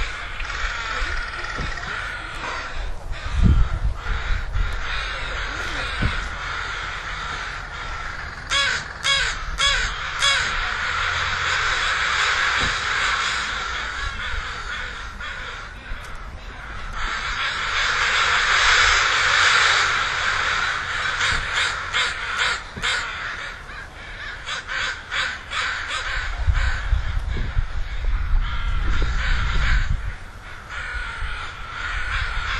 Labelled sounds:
American Crow (Corvus brachyrhynchos)
- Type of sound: call